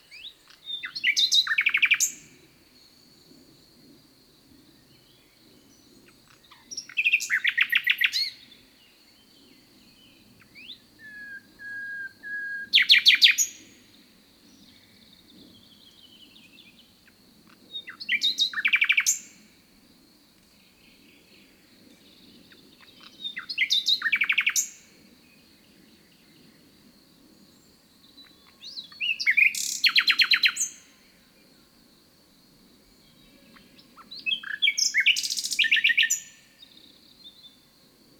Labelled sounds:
Common Nightingale (Luscinia megarhynchos)
- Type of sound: song